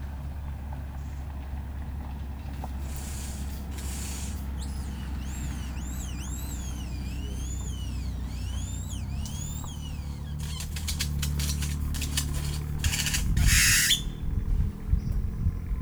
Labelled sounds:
Great-tailed Grackle (Quiscalus mexicanus)